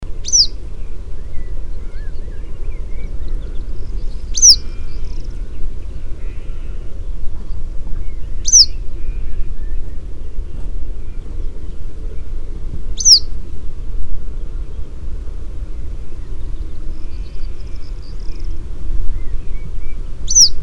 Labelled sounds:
Western Yellow Wagtail (Motacilla flava)
- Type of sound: call
- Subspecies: flavissima
- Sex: male
- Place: Ryedale District (near Helperthorpe), North Yorkshire, England, United Kingdom
- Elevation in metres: 80
- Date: 2008-06-08 05:45
- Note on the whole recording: Single bird calling soundscape ... parabolic